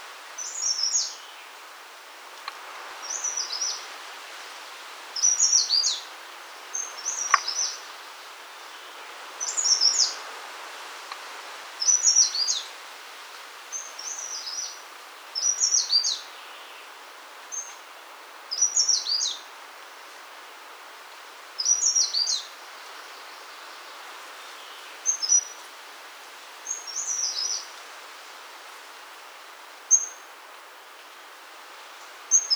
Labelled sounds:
Ashy-throated Warbler (Phylloscopus maculipennis)
- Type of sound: song